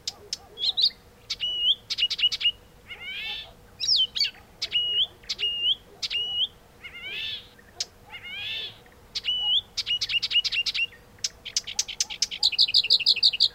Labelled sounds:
Blyth's Reed Warbler (Acrocephalus dumetorum)
- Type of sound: song